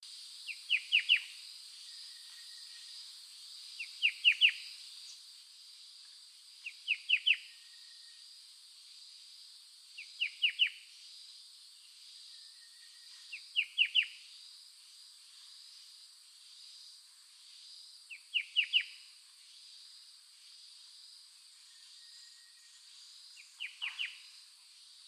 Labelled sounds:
Blyth's Shrike-babbler (Pteruthius aeralatus)
- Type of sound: song
- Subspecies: aeralatus
- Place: Doi Ang Khang, North Western Thailand, Thailand
- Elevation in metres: 1400
- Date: 2015-02-16 09:30